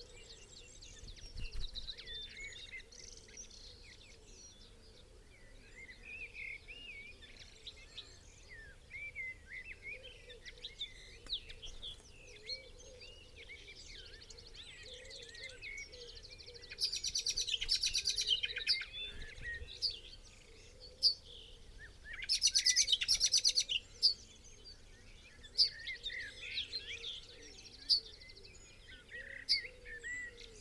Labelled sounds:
Yellowhammer (Emberiza citrinella)
- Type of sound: song